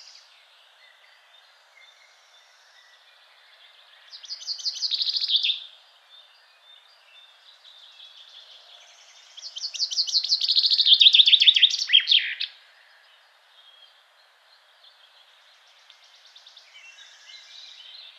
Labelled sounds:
Common Chaffinch (Fringilla coelebs)
- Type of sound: song